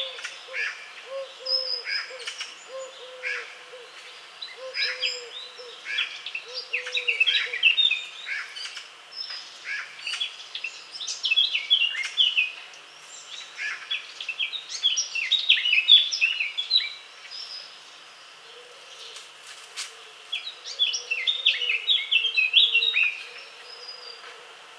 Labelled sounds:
Eurasian Blackcap (Sylvia atricapilla)
- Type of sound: song